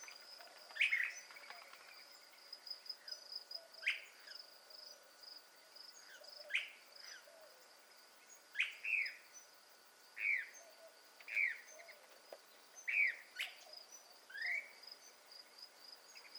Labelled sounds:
Brown-crested Flycatcher (Myiarchus tyrannulus)
- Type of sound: call